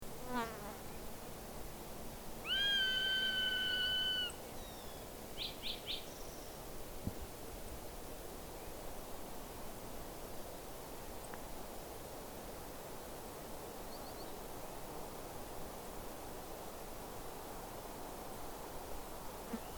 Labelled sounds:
Zone-tailed Hawk (Buteo albonotatus)
- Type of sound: call
- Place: Rd between Reef Townsite and Ramsey Vista Campgrounds, Carr Canyon, Cochise Co., Arizona, United States
- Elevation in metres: 2200
- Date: 2017-07-01 09:32
- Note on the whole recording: Perched in tall pine snag while making these calls. Nearby nest probable. On steep hillside near top of ridge